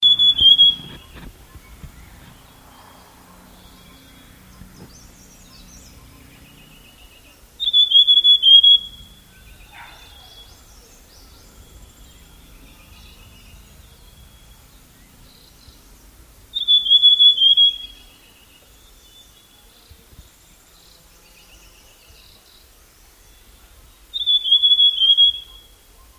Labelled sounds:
Rufous Sibia (Heterophasia capistrata)
- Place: Bon Monastery near Ravangla, South Sikkim, India
- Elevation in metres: 1824
- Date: 2012-04-01 7:30
- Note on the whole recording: Bird singing alone on a bright sunny morning. Bird was seen and photographed by recordist. No effects added except amplification